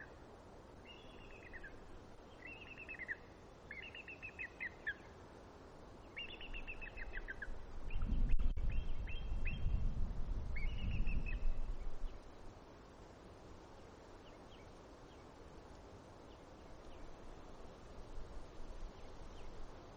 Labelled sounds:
Bald Eagle (Haliaeetus leucocephalus)
- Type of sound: call